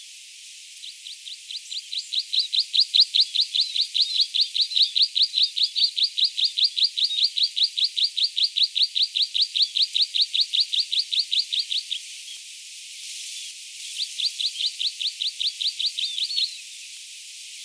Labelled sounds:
Plain Prinia (Prinia inornata)
- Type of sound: song
- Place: Muang Pattaya, Amphoe Bang Lamung, Chang Wat Chon Buri, Thailand
- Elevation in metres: 40
- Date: 2017-02-02 15:30
- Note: Song from the marsh reeds